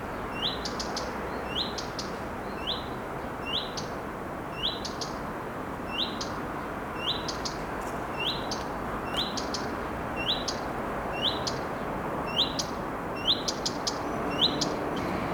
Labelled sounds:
Common Redstart (Phoenicurus phoenicurus)
- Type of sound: alarm call